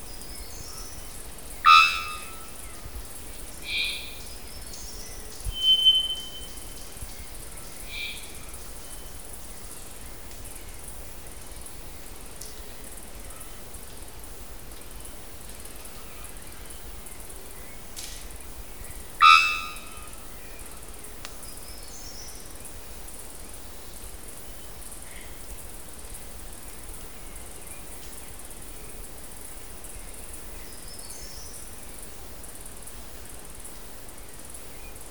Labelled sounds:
Three-wattled Bellbird (Procnias tricarunculatus)
- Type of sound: song